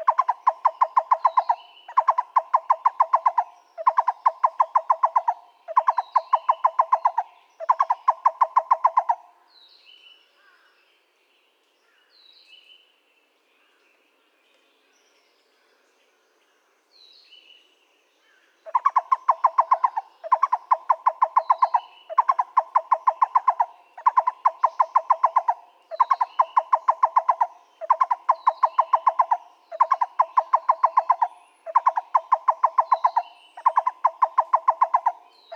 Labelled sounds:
Chinese Barbet (Psilopogon faber)
- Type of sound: song